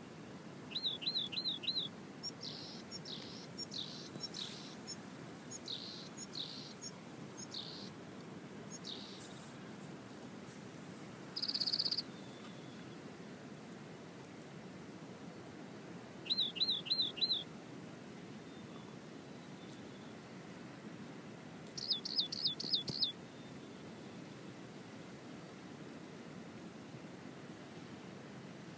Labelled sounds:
Rock Wren (Salpinctes obsoletus)
- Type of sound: song